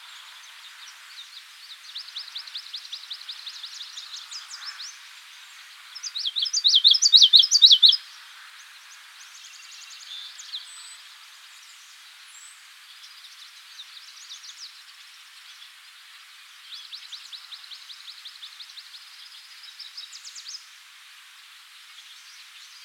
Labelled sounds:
Common Yellowthroat (Geothlypis trichas)
- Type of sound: song